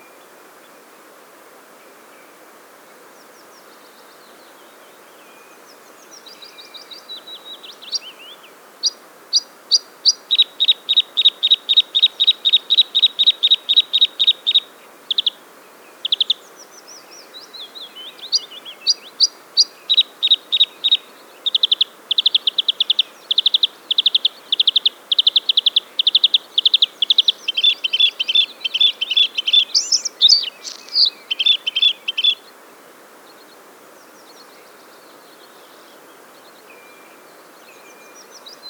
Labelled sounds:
Bluethroat (Luscinia svecica)
- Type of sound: song